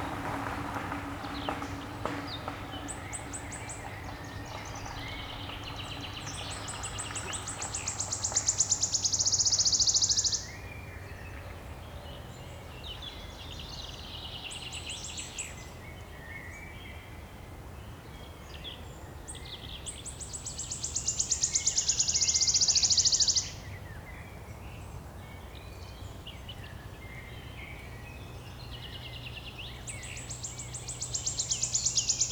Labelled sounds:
Wood Warbler (Phylloscopus sibilatrix)
- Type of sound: song